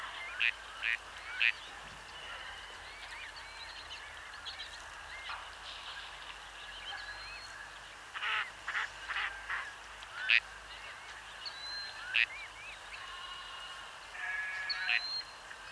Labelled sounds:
Gadwall (Mareca strepera)
- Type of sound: call
- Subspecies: strepera
- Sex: male
- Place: Parque Estatal Sierra Morelos, Toluca de Lerdo, Toluca, Estado de México, Mexico
- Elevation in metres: 2700
- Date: 2021-12-11 10:00